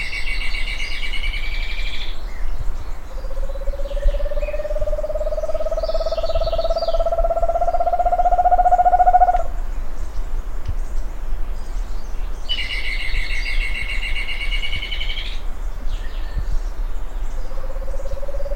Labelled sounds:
Undulated Antpitta (Grallaria squamigera)
- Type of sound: song